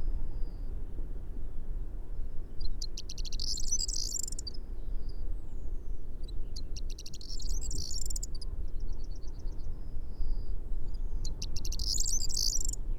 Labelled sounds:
Corn Bunting (Emberiza calandra)
- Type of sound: song